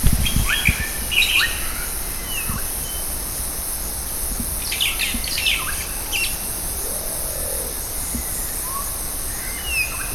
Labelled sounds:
White-eyed Starling (Aplonis brunneicapillus)
- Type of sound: call, song
- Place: Gorovike, Autonomous Region of Bougainville, Papua New Guinea
- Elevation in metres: 900
- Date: 2014-02-24 12:00
- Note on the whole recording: A family of this species occupied the lowest fork of a large tree that remained in a garden plot adjacent to the village. They numbered about ten individuals. One was observed begging near the fork where an Asplenium grew. A sngle adult was observed in full regalia. Mino kreffti calls frequently in the background. Foreground calls belong to the starling. One call sounds like a typewriter